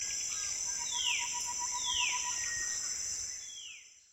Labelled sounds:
Blue-headed Crested Flycatcher (Trochocercus nitens)
- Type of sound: song
- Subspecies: reichenowi
- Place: Parc National de la Forêt de Taï, Ivory Coast
- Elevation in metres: 130
- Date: 2018-04-15 09:00
- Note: Sound identified by Jacques Girard